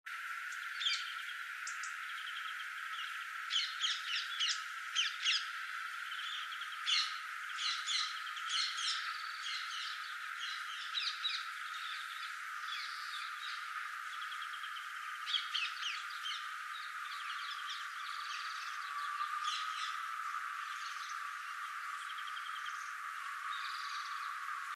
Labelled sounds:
Rose-ringed Parakeet (Psittacula krameri)
- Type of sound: flight call
- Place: parque del alamillo, sevilla, andalucía, Spain
- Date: 2015-04-06
- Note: Urban park with natural vegetation and two lagoons. Un parque periurbano con gran cantidad de vegetación autóptona y dos lagunas